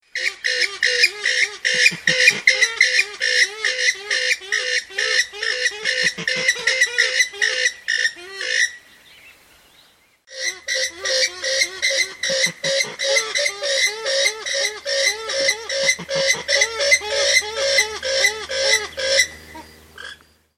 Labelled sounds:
African Swamphen (Porphyrio madagascariensis)
- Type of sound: call
- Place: Shaw Park, Bathurst District, Eastern Cape, South Africa
- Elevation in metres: 70
- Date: 2019-05-11 09:41
- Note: At least two birds squealing and grunting from within the reeds. Two sequences joined together